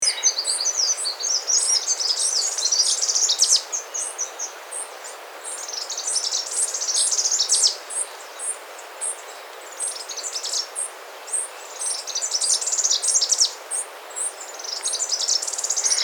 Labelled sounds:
Golden-crowned Tanager (Iridosornis rufivertex)
- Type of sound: call
- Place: Reserva Tapichalaca, Valladolid, Zamora-Chinchipe, Ecuador
- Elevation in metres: 2900
- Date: 2007-12-29 07:00
- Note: the high-pitched, buzzy calls